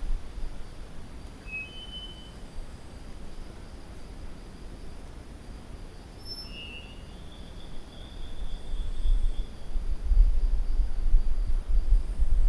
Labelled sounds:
Varied Solitaire (Myadestes coloratus)
- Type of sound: song